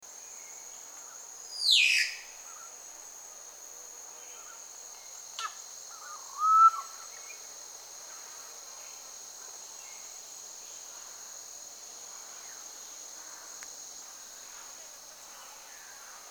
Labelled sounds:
Long-tailed Myna (Mino kreffti)
- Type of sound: call
- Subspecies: sanfordi
- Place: Mt Austen, Guadalcanal, Solomon Islands
- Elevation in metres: 300
- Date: 2015-09-20 08:38